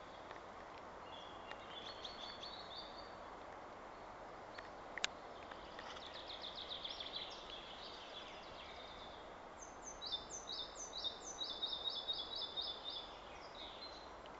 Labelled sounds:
Red-breasted Flycatcher (Ficedula parva)
- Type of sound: song